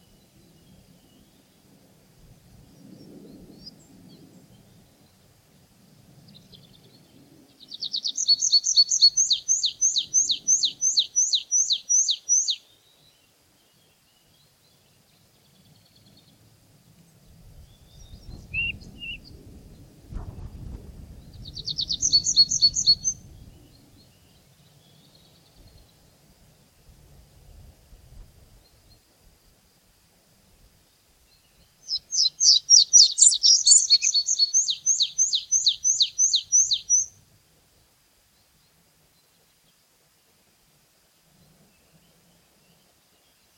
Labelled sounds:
Semicollared Flycatcher (Ficedula semitorquata)
- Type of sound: song